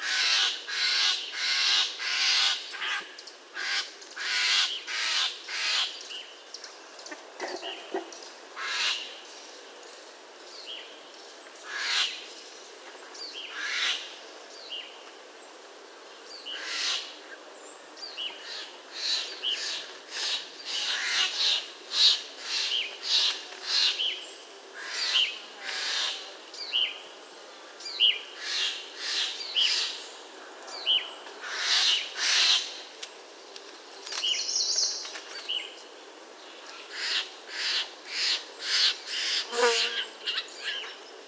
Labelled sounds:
Steller's Jay (Cyanocitta stelleri)
- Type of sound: call
- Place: Oax, Mex, arroyo Guacamayas, Mexico
- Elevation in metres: 2700
- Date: 2021-06-22 10:30